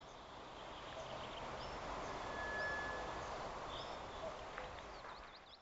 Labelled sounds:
White's Thrush (Zoothera aurea)
- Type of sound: song
- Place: Zvenigovsky District, Mari El Republic, Russian Federation
- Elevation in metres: 60
- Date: 2013-05-09 10:30